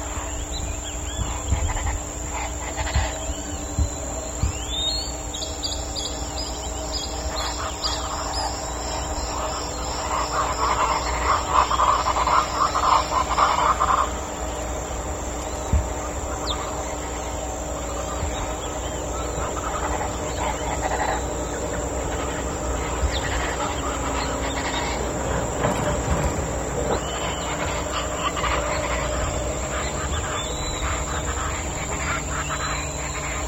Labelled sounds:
Colombian Chachalaca (Ortalis columbiana)
- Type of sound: song